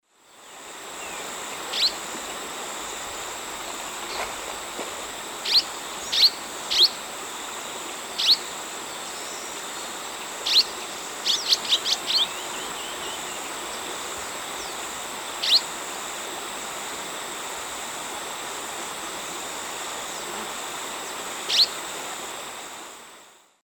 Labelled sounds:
Southern Rough-winged Swallow (Stelgidopteryx ruficollis)
- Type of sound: call, song
- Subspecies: ruficollis
- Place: Zamora-Chinchipe: El Chorro area, SE of Zumba, Ecuador
- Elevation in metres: 840
- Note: Moore et al. 2013: Bird Sounds of Ecuador DVD 2 perched birds